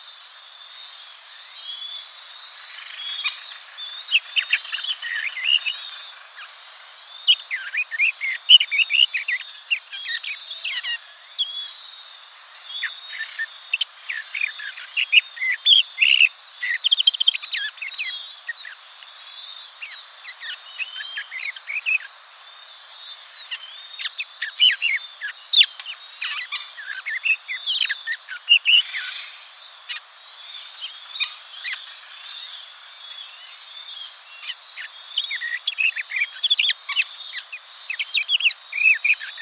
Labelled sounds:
Seychelles Warbler (Acrocephalus sechellensis)
- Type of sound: song
- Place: Grand Anse Praslin, Seychelles
- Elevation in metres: 30
- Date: 2017-10-24 09:30